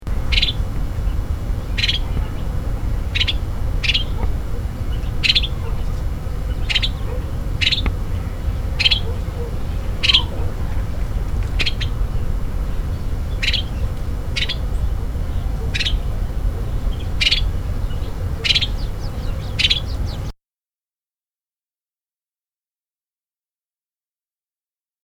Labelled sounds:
Western Tanager (Piranga ludoviciana)
- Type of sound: call
- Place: MEX OAX MONTE ALBAN, Mexico
- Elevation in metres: 1700
- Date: 2010-11-26